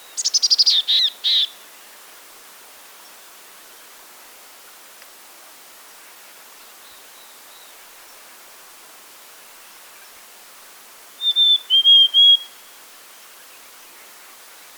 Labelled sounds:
Mountain Chickadee (Poecile gambeli)
- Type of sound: song